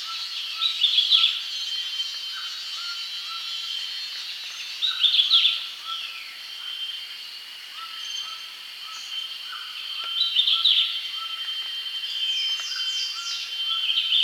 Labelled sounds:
Dusky-capped Greenlet (Pachysylvia hypoxantha)
- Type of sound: song